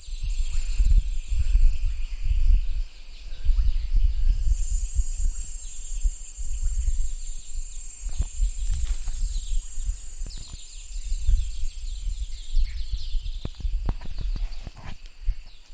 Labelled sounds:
Forest White-eye (Zosterops stenocricotus)
- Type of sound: call
- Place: Bakossi NP--Kodmin Forest, Cameroon
- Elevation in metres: 1500
- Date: 2017-12-02 09:00
- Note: Calls from a flock of birds in the subcanopy of submontane forest